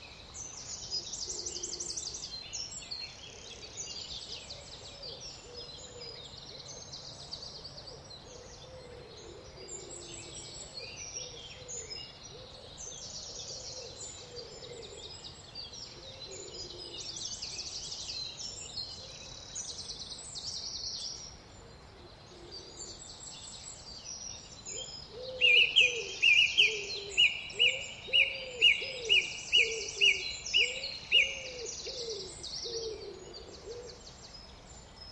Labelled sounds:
Song Thrush (Turdus philomelos)
- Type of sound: song